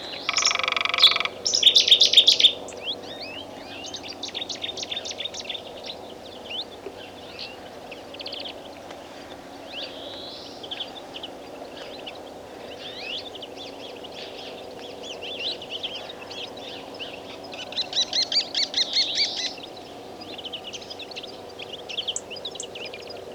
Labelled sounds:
Lesser Spotted Woodpecker (Dryobates minor)